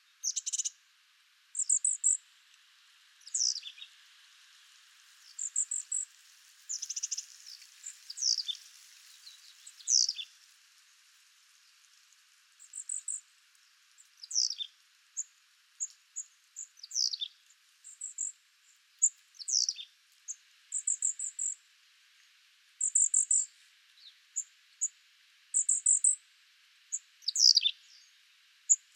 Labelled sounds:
Mexican Chickadee (Poecile sclateri)